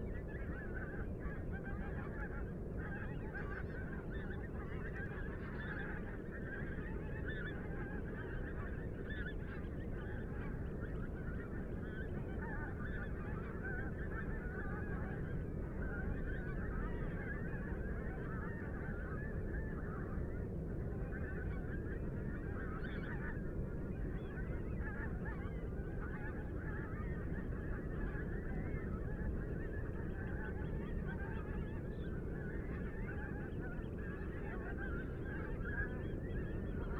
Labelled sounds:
Pink-footed Goose (Anser brachyrhynchus)